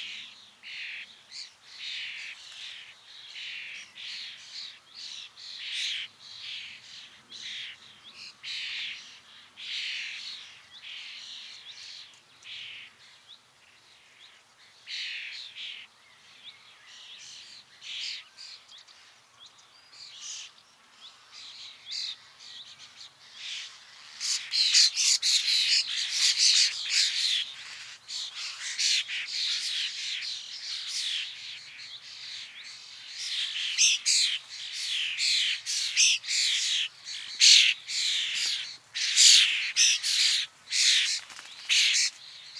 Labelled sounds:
Common Starling (Sturnus vulgaris)
- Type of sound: begging call